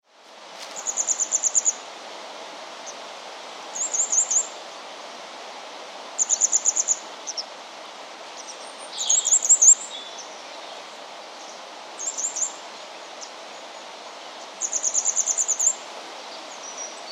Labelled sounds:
Grey Wagtail (Motacilla cinerea)
- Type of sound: call, song
- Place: Sisalde, Ames, A Coruña, Galicia, Spain
- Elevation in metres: 30
- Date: 2022-02-25 14:00
- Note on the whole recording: HPF 1200 Hz